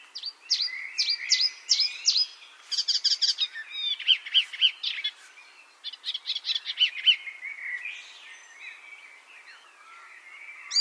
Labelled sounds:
Icterine Warbler (Hippolais icterina)
- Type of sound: song
- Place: Wilsveen 6, Leidschendam, ZH, Netherlands
- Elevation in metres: -3
- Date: 2013-06-06 04:30
- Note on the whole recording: Fifty minutes before sunrise. In a c 5 m tall hedge. After a minute an interesting singing but annoying Great Tit comes in, who seems to stimulate Iceterine. Recording distance c. 4-6m. Some long intervals, especially in the first minute, shortened to save space. [Wv6 52.075, 4.426]